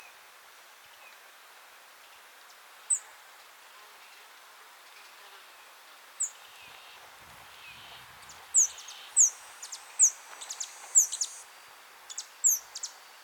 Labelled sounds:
Horned Sungem (Heliactin bilophus)
- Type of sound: call, subsong
- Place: Baures (near Marsella), Itenez, Beni Department, Bolivia
- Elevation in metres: 500
- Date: 2021-05-18 10:36